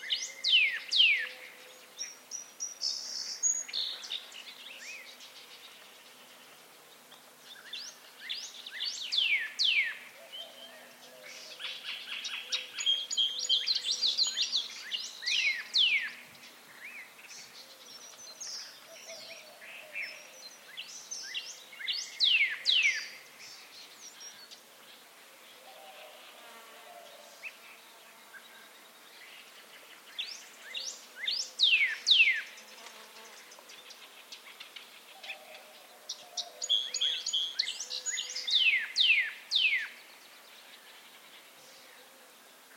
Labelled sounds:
Northern Cardinal (Cardinalis cardinalis)
- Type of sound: song